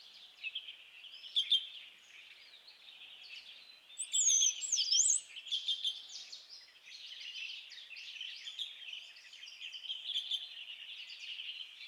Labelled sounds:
Yellow-browed Warbler (Phylloscopus inornatus)